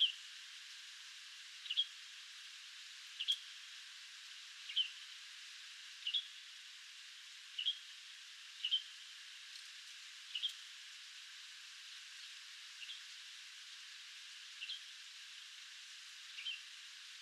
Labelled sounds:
Western Tanager (Piranga ludoviciana)
- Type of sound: song